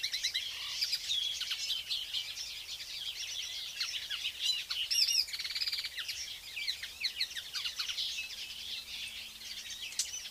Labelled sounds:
Common Linnet (Linaria cannabina)